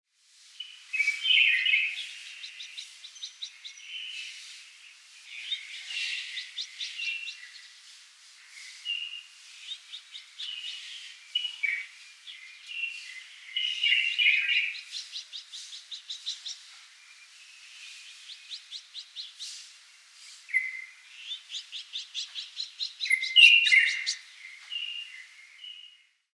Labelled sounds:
Azure-winged Magpie (Cyanopica cyanus)
- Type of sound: call
- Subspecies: cyanus
- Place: Tianlin Community, Shanghai, China
- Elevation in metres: 10
- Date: 2021-04-26 07:30